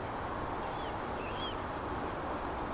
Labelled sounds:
Water Rail (Rallus aquaticus)
- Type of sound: nocturnal flight call
- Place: Ussac, Corrèze, Nouvelle-Aquitaine, France
- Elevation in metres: 170
- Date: 2020-11-24 20:00